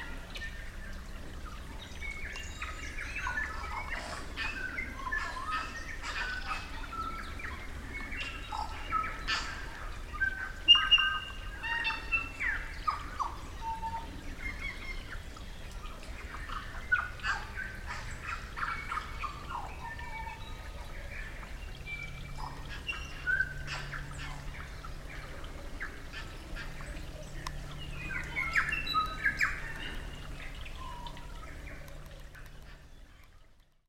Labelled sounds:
New Zealand Bellbird (Anthornis melanura)
- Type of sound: song